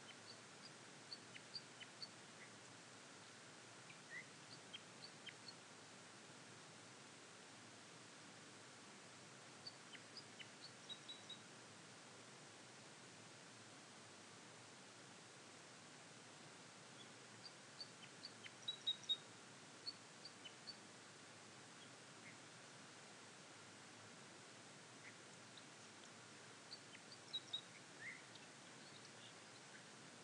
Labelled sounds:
Parrot Crossbill (Loxia pytyopsittacus)
- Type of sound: song